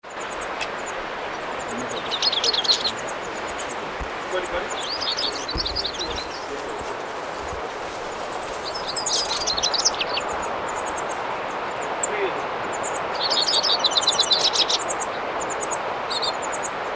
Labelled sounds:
Yellow-bellied Siskin (Spinus xanthogastrus)
- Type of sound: song
- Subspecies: xanthogastrus
- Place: Sevegre Lodge, San Gerardo de Dota, Costa Rica
- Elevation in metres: 1200
- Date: 2012-06-30
- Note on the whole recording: Singing from the edge of some agricultural fields